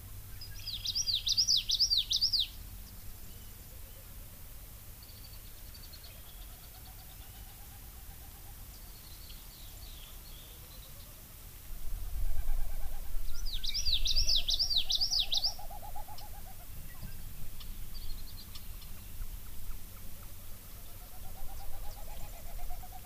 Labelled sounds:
Common Yellowthroat (Geothlypis trichas)
- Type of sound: song